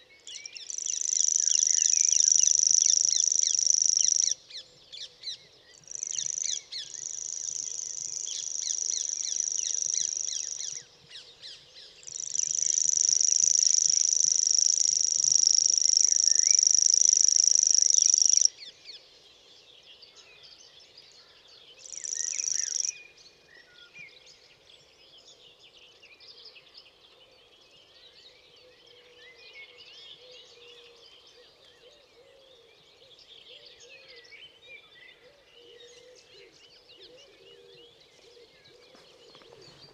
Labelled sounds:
Common Grasshopper Warbler (Locustella naevia)
- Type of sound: song